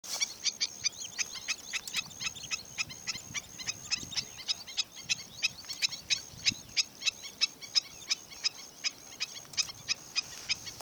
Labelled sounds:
Black-necked Stilt (Himantopus mexicanus)
- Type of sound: call, flight call
- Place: Lagunas de Oxidacion, El Progreso, Yoro, Honduras
- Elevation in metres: 30
- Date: 2015-01-25 10:30
- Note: A group of about 10 individuals standing by one of the ponds. Towards the end of the recording they flew away when they notice me and continued calling at flight